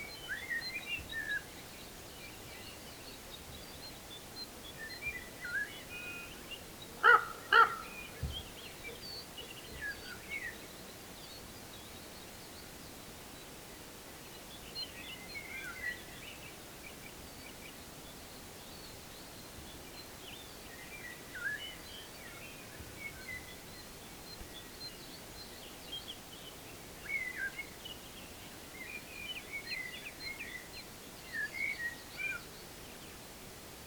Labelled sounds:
Northern Raven (Corvus corax)